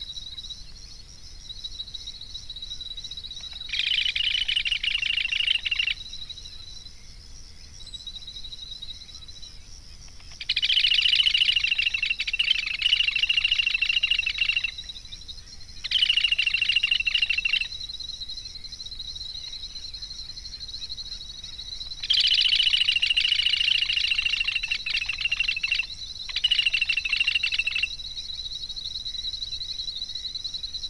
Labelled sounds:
Krattrikse (Laterallus viridis)
- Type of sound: ID certainty 100%. (Archiv. tape 357 side B track 7 seq. A)